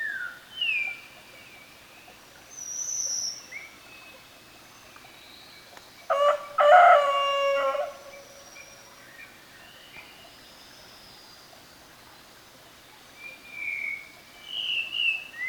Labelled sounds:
Taiwan Whistling Thrush (Myophonus insularis)
- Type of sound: song